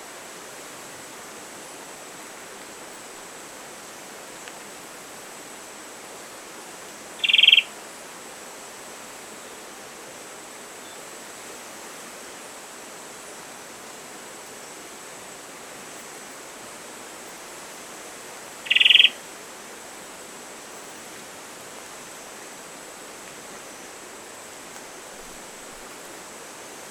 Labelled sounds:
Bay Wren (Cantorchilus nigricapillus)
- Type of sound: call